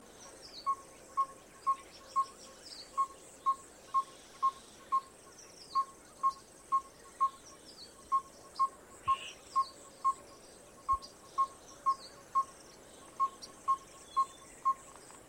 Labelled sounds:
Yellow-rumped Tinkerbird (Pogoniulus bilineatus)
- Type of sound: song
- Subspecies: leucolaimus
- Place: Assouindé, Sud-Comoé, Ivory Coast
- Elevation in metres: 10
- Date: 2016-02-14 07:30